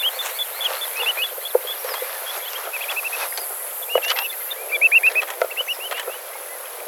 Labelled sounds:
Terek Sandpiper (Xenus cinereus)
- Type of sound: call
- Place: Narin Nuur, Dornod, Mongolia
- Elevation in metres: 600
- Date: 2019-07-17 09:00